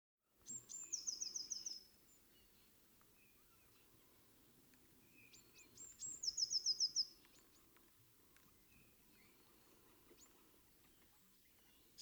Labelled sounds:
Eurasian Blue Tit (Cyanistes caeruleus)
- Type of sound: song
- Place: Helgøya, Ringsaker, Hedmark, Norway
- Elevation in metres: 280
- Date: 2019-03-15 12:57